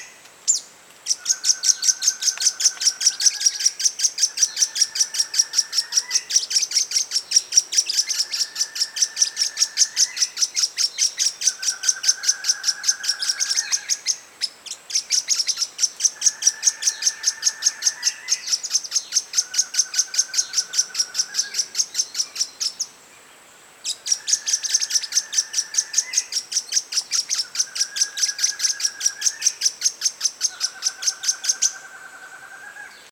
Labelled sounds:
Checker-throated Stipplethroat (Epinecrophylla fulviventris)
- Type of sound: call